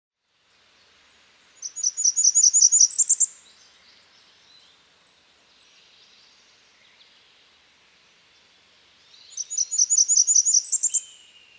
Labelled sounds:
Blackburnian Warbler (Setophaga fusca)
- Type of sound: song
- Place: Wyalusing State Park, Wisconsin, United States
- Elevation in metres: 320
- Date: 2011-05-21 07:07